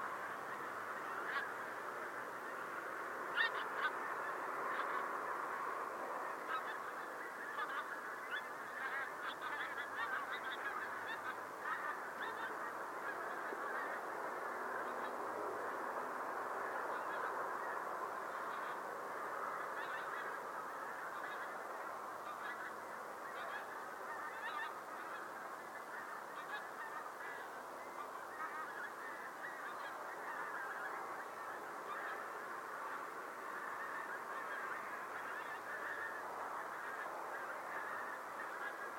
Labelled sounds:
Pink-footed Goose (Anser brachyrhynchus)
- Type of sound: nocturnal flight call